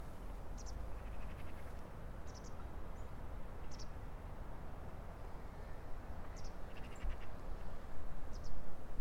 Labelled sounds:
White Wagtail (Motacilla alba)
- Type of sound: flight call
- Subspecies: yarrellii
- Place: Scarborough District, North Yorkshire, England, United Kingdom
- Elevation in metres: 40
- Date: 2020-10-17 09:00